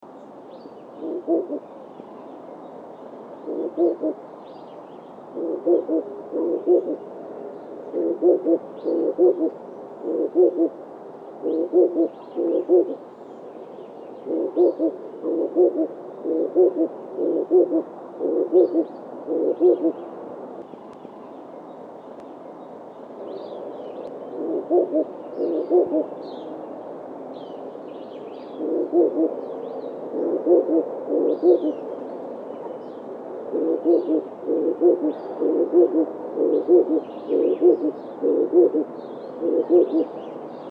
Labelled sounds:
Red-eyed Dove (Streptopelia semitorquata)
- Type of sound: calling very quietly, on nest
- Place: Ebb & Flo area, Wilderness National Park, South Cape DC, Western Cape, South Africa
- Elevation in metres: 20
- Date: 2019-11-15 16:17